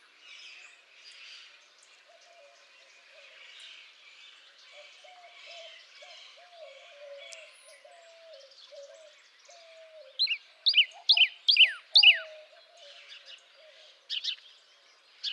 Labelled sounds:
Northern Cardinal (Cardinalis cardinalis)